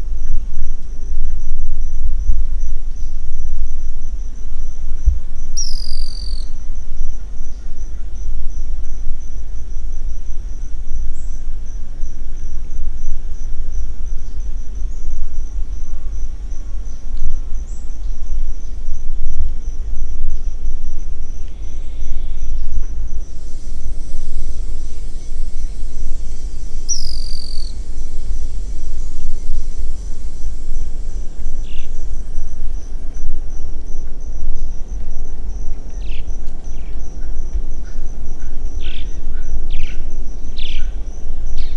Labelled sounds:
Plain Inezia (Inezia inornata)
- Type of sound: ? song